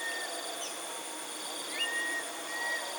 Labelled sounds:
Changeable Hawk-Eagle (Nisaetus cirrhatus)
- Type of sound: call
- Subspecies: limnaeetus
- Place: Sumatra, Kabupaten Pelalawan, Riau, Indonesia
- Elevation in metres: 10
- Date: 2019-06-08 18:00
- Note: 1khz HPF = -6dB Bird seen perched on an open branch, vocalizing while perched. Similar to call (XC319967)